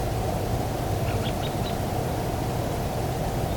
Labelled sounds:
Ring Ouzel (Turdus torquatus)
- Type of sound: nocturnal flight call
- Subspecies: torquatus
- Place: Kreisfreie Stadt Kaiserslautern (near Kaiserslautern), Rheinland-Pfalz, Germany
- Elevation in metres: 280
- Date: 2021-04-20 03:00